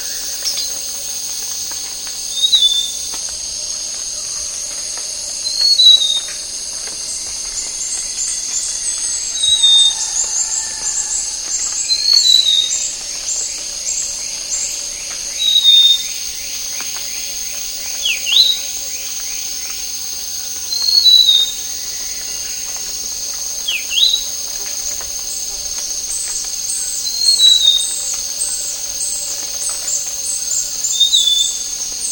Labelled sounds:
Little Slaty Flycatcher (Ficedula basilanica)